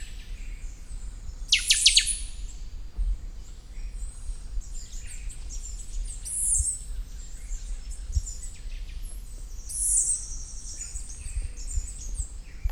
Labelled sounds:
Buffy-fronted Seedeater (Sporophila frontalis)
- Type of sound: song